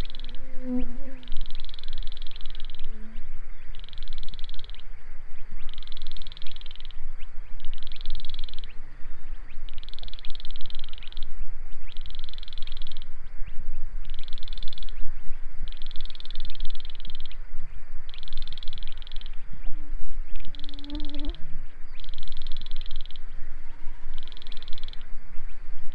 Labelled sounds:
Baillon's Crake (Zapornia pusilla)
- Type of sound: song